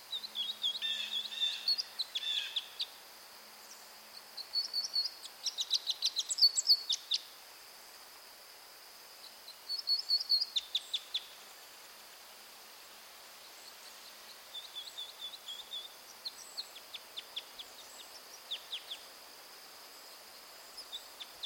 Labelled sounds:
Red Crossbill (Loxia curvirostra)